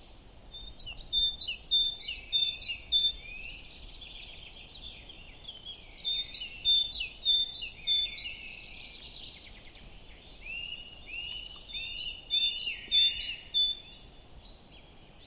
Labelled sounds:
Great Tit (Parus major)
- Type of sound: song